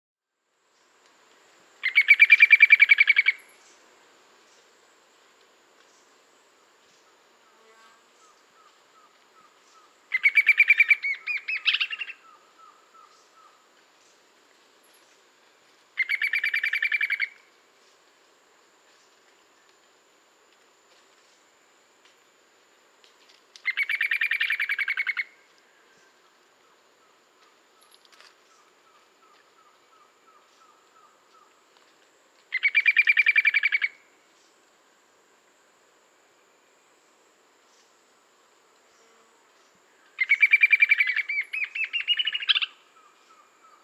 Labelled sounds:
Dusky Antbird (Cercomacroides tyrannina)
- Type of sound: song
- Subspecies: saturatior
- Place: Mozeskreek area, W Suriname, Suriname
- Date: 2013-03-14